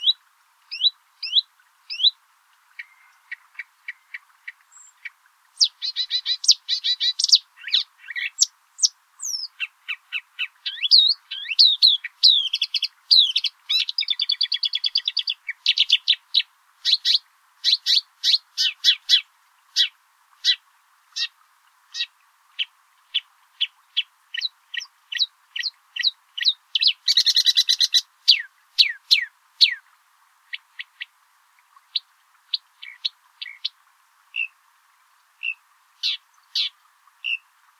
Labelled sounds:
Marsh Warbler (Acrocephalus palustris)
- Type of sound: song